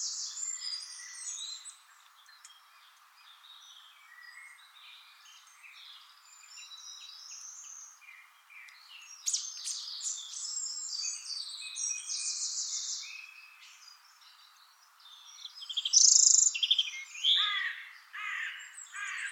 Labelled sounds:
European Robin (Erithacus rubecula)